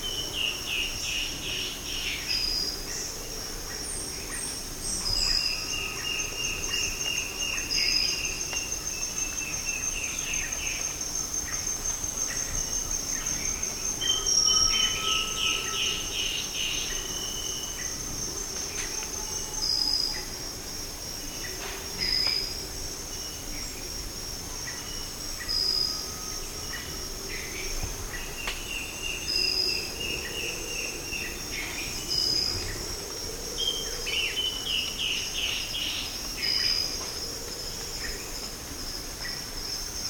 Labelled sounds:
Black-headed Antbird (Percnostola rufifrons)